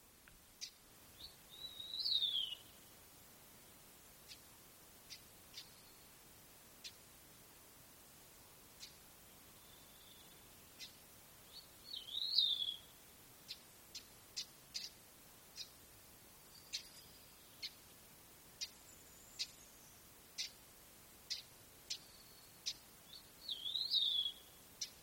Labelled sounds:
Sunda Bush Warbler (Horornis vulcanius)
- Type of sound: song
- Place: Mount Kerinci, West Sumatra, Sumatra, Indonesia
- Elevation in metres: 2100
- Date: 2015-02-25 15:30
- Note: After playback of XC241734